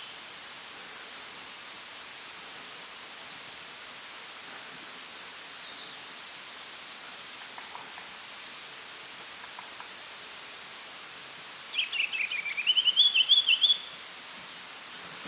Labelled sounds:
Ruby-crowned Kinglet (Corthylio calendula)
- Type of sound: song